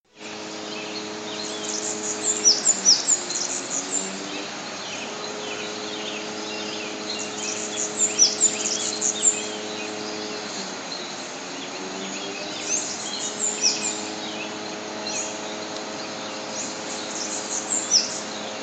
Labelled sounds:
Bananaquit (Coereba flaveola)
- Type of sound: song
- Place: Santa María, Boyacá, Colombia
- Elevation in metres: 1100
- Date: 2016-04-27 16:36